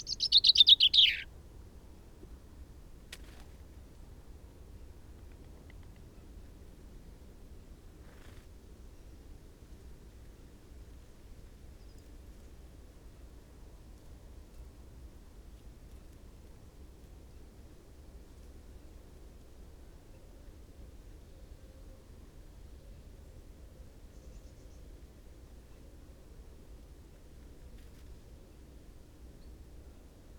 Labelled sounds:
Common Chaffinch (Fringilla coelebs)
- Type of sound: song